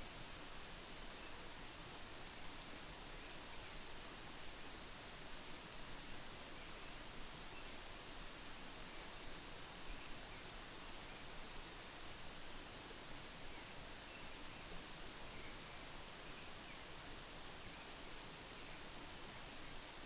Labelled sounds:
Spectacled Prickletail (Siptornis striaticollis)
- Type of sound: call?